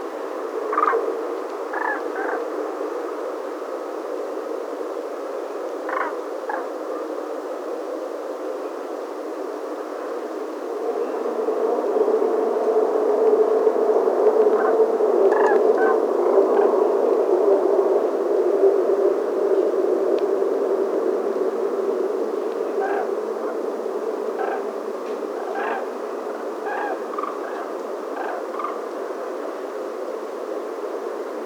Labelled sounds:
Common Crane (Grus grus)
- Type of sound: nocturnal flight call